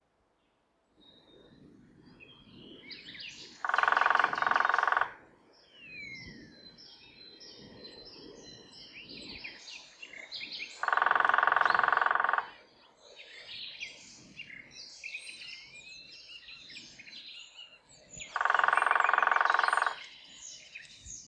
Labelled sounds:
Lesser Spotted Woodpecker (Dryobates minor)
- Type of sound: drumming
- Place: Marcaria, Provincia di Mantova, Lombardia, Italy
- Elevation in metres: 20
- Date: 2019-04-09 08:00